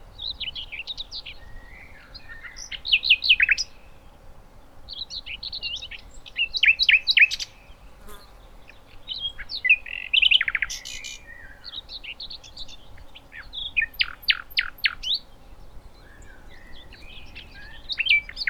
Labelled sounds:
Common Nightingale (Luscinia megarhynchos)
- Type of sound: song